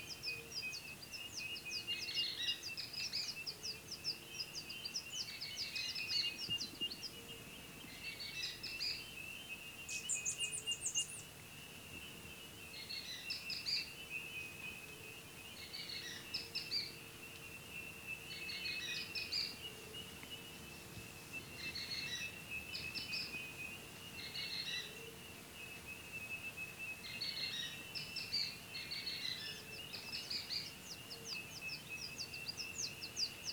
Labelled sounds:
Yellow-crowned Whitestart (Myioborus flavivertex)